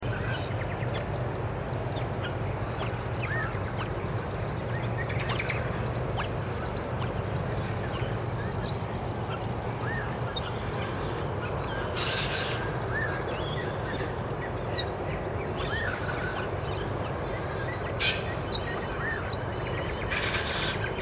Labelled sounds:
Eastern Spinebill (Acanthorhynchus tenuirostris)
- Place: Parkville, Victoria, Australia
- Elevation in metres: 10
- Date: 2021-08-19 08:30
- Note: Several birds calling while flying and feeding in lygnum beside the wetland